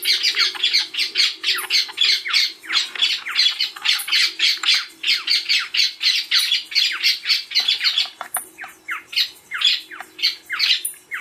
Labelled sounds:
Rufous Hornero (Furnarius rufus)
- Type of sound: alarm call